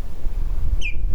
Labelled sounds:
Common Greenshank (Tringa nebularia)
- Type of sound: alarm call
- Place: Montsià (near L'Eucaliptus), Tarragona, Catalunya, Spain
- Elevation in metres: 0
- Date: 2022-02-25 10:00